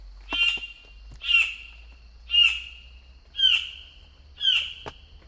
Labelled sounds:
Crescent-caped Lophorina (Lophorina niedda)
- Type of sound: song
- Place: Syoubri, Arfak Mountains, Indonesia
- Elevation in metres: 1600
- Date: 2017-09-15 14:30